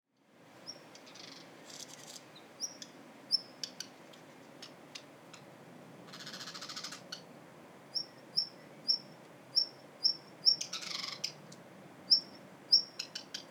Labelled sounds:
Black Redstart (Phoenicurus ochruros)
- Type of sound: call
- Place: Cordes-sur-Ciel, Tarn, Occitanie, France
- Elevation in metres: 280
- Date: 2022-04-01 06:45
- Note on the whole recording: High-pass filtered. d100 + mono clippy em172